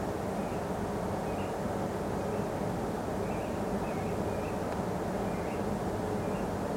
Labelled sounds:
Common Ringed Plover (Charadrius hiaticula)
- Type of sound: nocturnal flight call
- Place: Reims, Marne, Grand Est, France
- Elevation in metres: 100
- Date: 2020-09-01 00:30